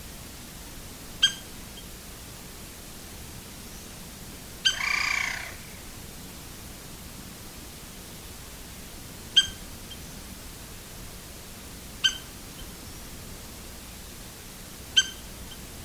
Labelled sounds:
Lineated Woodpecker (Dryocopus lineatus)